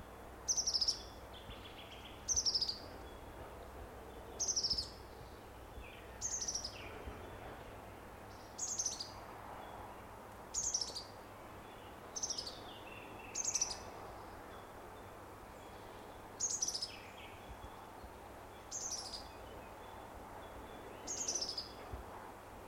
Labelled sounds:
Azure Tit (Cyanistes cyanus)
- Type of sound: call